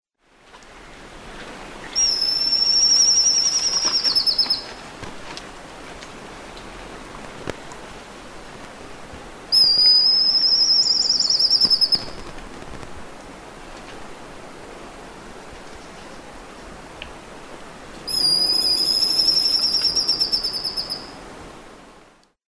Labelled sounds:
White-rumped Hawk (Parabuteo leucorrhous)
- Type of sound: call
- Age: juvenile
- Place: Napo: 'Cabañas San Isidro', 1-2 km SW Cosanga, Ecuador
- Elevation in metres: 2100